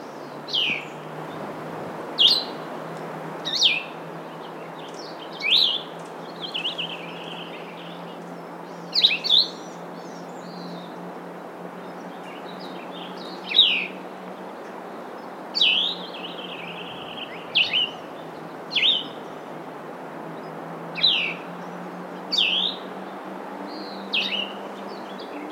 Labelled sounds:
Cassin's Vireo (Vireo cassinii)
- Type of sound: song
- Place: Big Rock Creek Road, San Gabriel Mountains, Los Angeles County, California, United States
- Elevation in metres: 1800
- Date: 2019-06-15 17:03
- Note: Recorded at a range of about 7 meters while the bird was in thick canyon live oak. Also seen and photographed. Recorded in windy conditions. Equipment: Sony PCM-M10 and a Sennheiser ME67